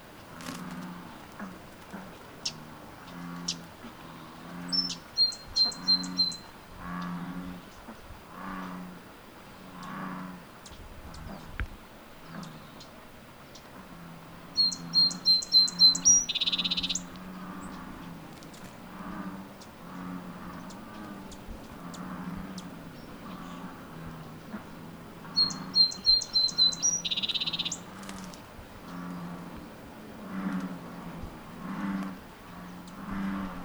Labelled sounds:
Song Sparrow (Melospiza melodia)
- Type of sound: song